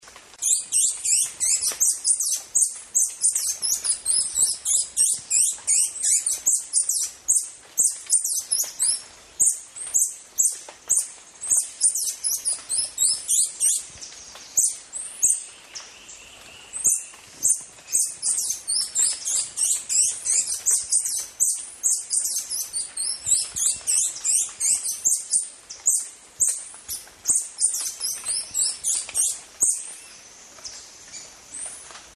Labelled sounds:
White-tipped Sicklebill (Eutoxeres aquila)
- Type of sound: song
- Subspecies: aquila
- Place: Sector Colibrí, Cordillera del Cóndor (Zamora Chinchipe), Ecuador
- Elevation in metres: 1400
- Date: 2012-11-08 08:00